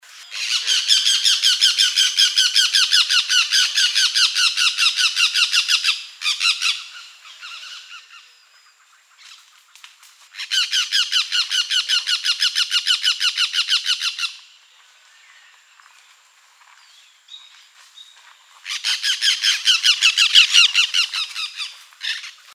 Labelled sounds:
Orange-fronted Parakeet (Eupsittula canicularis)
- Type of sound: call
- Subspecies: canicularis
- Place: Paval, Chiapas, Mexico
- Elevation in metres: 500
- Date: 2015-03-28 16:59